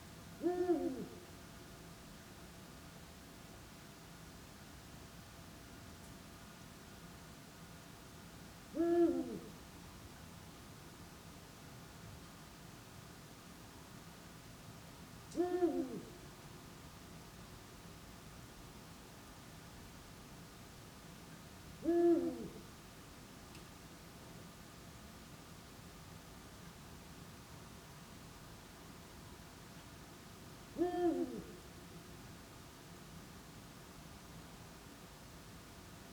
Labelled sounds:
Eurasian Eagle-Owl (Bubo bubo)